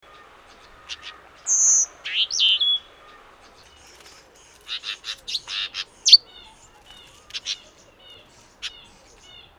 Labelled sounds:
White-winged Black Tit (Melaniparus leucomelas)
- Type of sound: call, song
- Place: Simbo Resort, Lake Langano, Ethiopia
- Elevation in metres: 1600
- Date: 2014-12-27 17:00
- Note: song and calls from the same pair as in XC266888, in response to playback